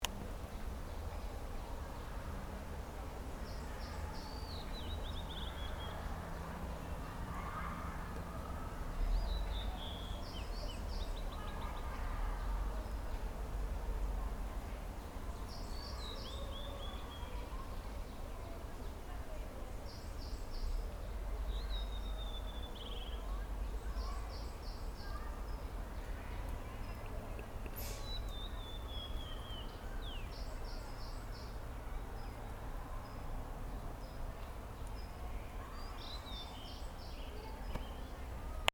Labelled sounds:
Blue-and-white Flycatcher (Cyanoptila cyanomelana)
- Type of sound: song
- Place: Apsan Trail, Daegu, South Korea
- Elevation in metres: 140
- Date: 2014-05-10 10:30
- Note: No modification of recording. High pitched very variable song - quite faint on the recording. On woodland trail